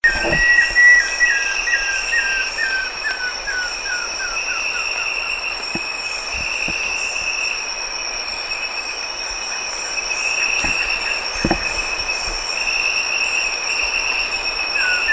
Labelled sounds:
Chocolate-backed Kingfisher (Halcyon badia)
- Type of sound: song
- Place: Ankasa Game Reserve, Ghana
- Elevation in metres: 80
- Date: 2013-09-13 06:50